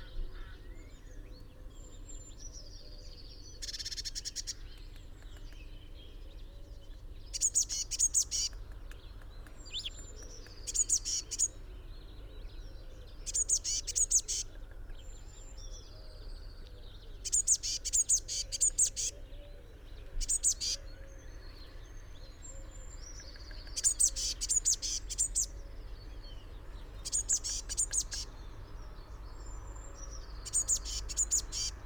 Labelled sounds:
Eurasian Blue Tit (Cyanistes caeruleus)
- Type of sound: call